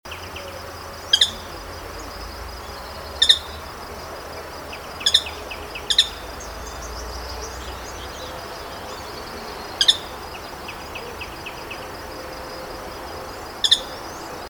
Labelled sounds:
Blackish Rail (Pardirallus nigricans)
- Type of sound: alarm call
- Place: Aparecida, São Paulo, Brazil
- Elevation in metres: 550
- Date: 2016-09-07 09:22